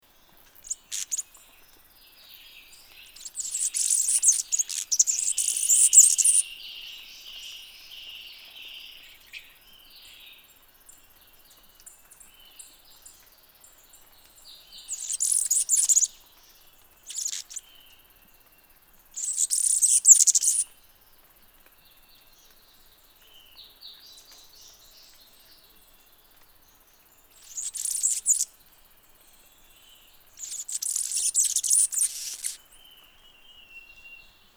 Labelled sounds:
Slaty Finch (Haplospiza rustica)
- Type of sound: song
- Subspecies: rustica
- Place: Chical road, Carchi, Ecuador
- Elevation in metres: 2200
- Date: 2011-08-01 08:10
- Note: natural vocalization; song from a male bird in some seeding bamboo